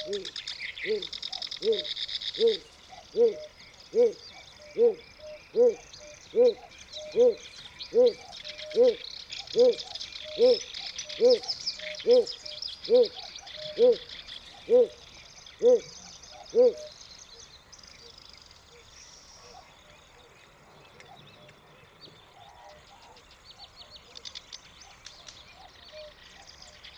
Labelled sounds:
Von Schrenck's Bittern (Ixobrychus eurhythmus)
- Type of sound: song